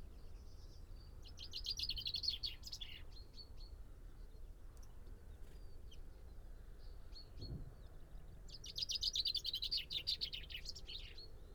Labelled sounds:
Common Chaffinch (Fringilla coelebs)
- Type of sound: song